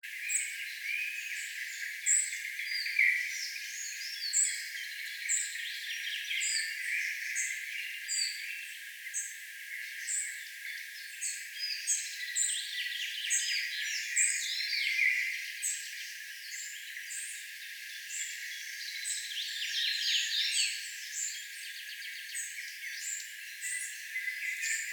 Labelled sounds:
Collared Flycatcher (Ficedula albicollis)
- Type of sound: alarm call, song
- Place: Cheboksary, gorod Cheboksary, Республика Чувашская - Чувашия, Russian Federation
- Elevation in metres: 190
- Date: 2014-05-24 11:30